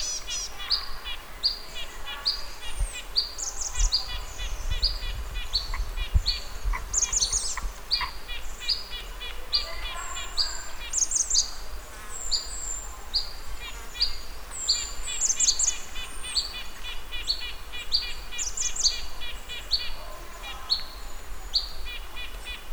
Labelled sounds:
Hammond's Flycatcher (Empidonax hammondii)
- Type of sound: call